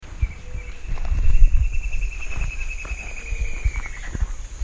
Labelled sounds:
White-browed Antbird (Myrmoborus leucophrys)
- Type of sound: song
- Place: Juan Guerra, San Martin, Peru
- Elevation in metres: 350
- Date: 2006-09-27 12:30